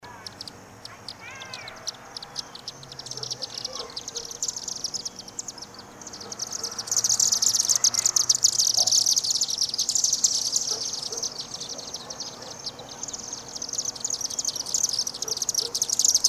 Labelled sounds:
Chimney Swift (Chaetura pelagica)
- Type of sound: call
- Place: Knoxville, Tennessee, United States
- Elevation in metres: 150
- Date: 2011-09-25
- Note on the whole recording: A group of about twenty birds circling and gathering before roosting in a neighbors chimney